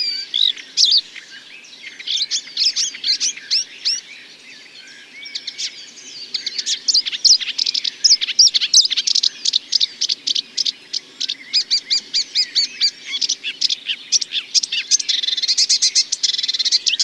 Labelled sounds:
Marsh Warbler (Acrocephalus palustris)
- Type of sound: song